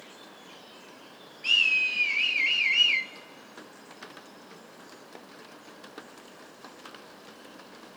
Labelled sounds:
Red Kite (Milvus milvus)
- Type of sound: song
- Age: adult
- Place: Galez, Hautes-Pyrénées, Occitanie, Barran, France
- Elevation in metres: 460
- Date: 2024-03-03 18:00
- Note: On the top of an old oak, with the rain dance